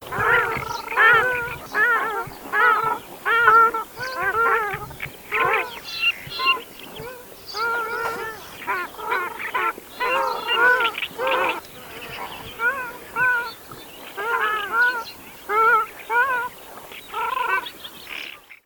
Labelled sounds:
Ruddy Shelduck (Tadorna ferruginea)
- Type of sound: call
- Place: Gulgu Gölu, Turkey
- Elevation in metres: 900
- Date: 2015-06-04 07:00
- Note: Background Greater Flamingos